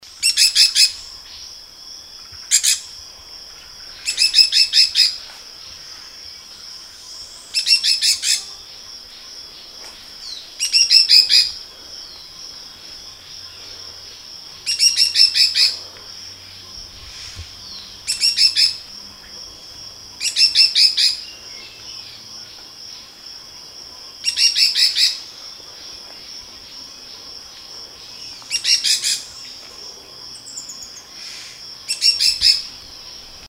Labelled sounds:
Cardinal Woodpecker (Dendropicos fuscescens)
- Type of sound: call
- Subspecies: sharpii
- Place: Mount Cameroon, Cameroon
- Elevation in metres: 1400
- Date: 2012-03-27
- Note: After playback of XC99104